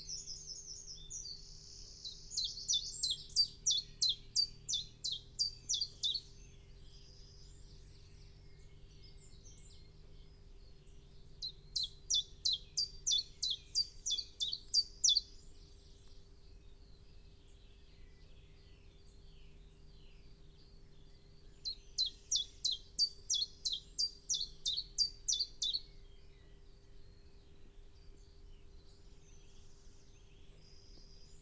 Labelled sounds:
Common Chiffchaff (Phylloscopus collybita)
- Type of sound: song